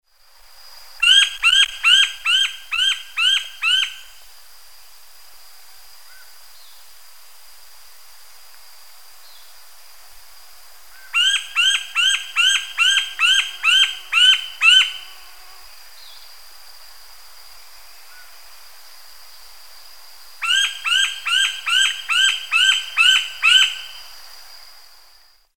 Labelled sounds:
Helmeted Woodpecker (Celeus galeatus)
- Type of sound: song
- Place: PN do Iguazu-Pozo Preto, Parana, Brazil
- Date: 1990-10-12